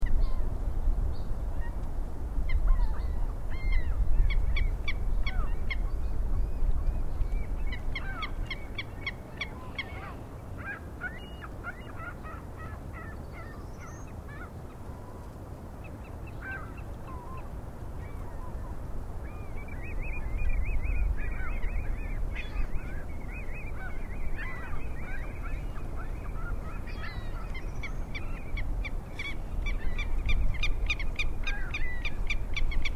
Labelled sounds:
Willet (Tringa semipalmata)
- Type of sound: call, duet, flight call, song
- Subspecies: semipalmata
- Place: Nauset Marsh, Eastham, Barnstable County, Massachusetts, United States
- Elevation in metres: 0
- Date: 2012-05-11 14:00
- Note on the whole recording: Natural sound, a pair in duet nearby and a distant group calling